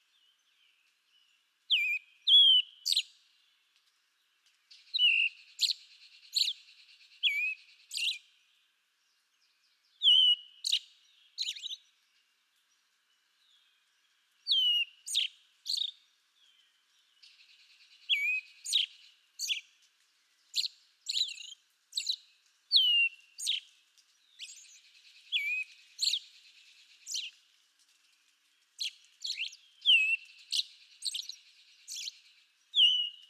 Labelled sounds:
American Robin (Turdus migratorius)
- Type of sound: song